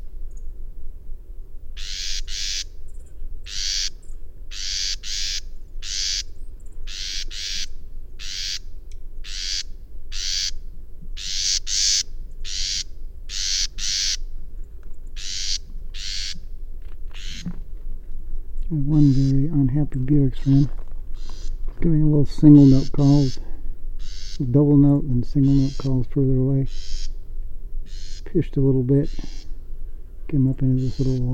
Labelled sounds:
Bewick's Wren (Thryomanes bewickii)
- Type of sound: call